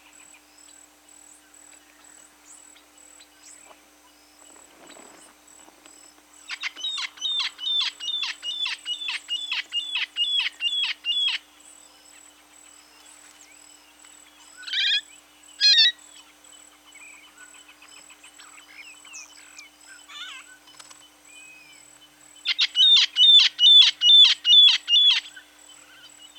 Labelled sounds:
Red-fan Parrot (Deroptyus accipitrinus)
- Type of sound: call